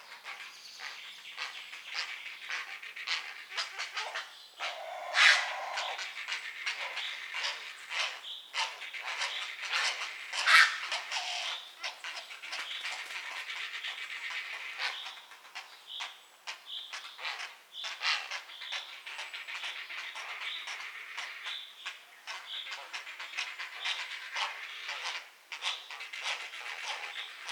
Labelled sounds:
Grey Heron (Ardea cinerea)
- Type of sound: begging call, call
- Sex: female, male
- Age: juvenile
- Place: Wäldchen b. Grünsink (near Hofstetten), Landsberg am Lech, Oberbayern, Bayern, Germany
- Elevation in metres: 650
- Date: 2017-06-11 06:31
- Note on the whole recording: A little colony of probably 9 nests in a small field wood just behind the plots of a little settlement. The nests are nearly unvisible, built in high tight pines. Beside the begging calls of the nestlings there are several gurgling and shrieking calls of the adults, more or less excited, flight calls and maybe threat calls. Same scenario as in XC377398, XC261369 from 2016 and preveous and following recordings